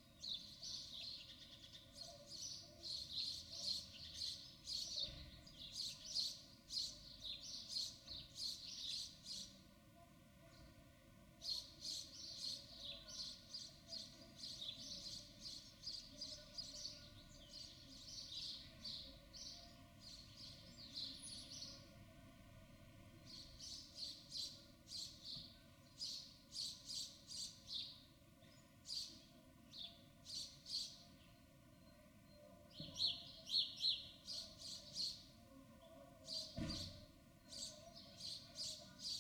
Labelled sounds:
House Sparrow (Passer domesticus)